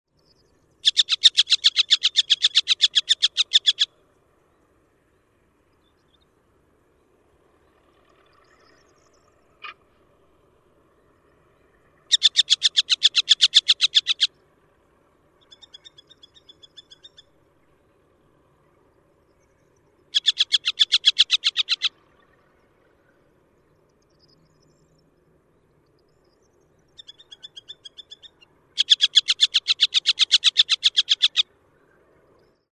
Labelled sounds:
Montagu's Harrier (Circus pygargus)
- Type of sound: alarm call
- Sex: female, male
- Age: juvenile
- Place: Gmina Łęczyca (near Łęczyca), łęczycki, województwo łódzkie, Poland
- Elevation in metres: 100
- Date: 2019-07-10 11:00
- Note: adult female and immature male in the battleground